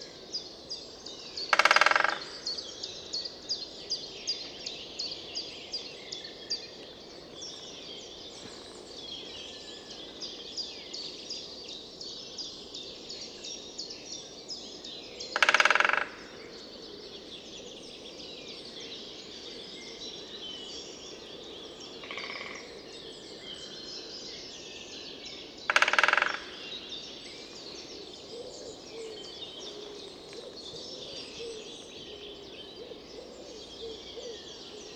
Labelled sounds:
Great Spotted Woodpecker (Dendrocopos major)
- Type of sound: drumming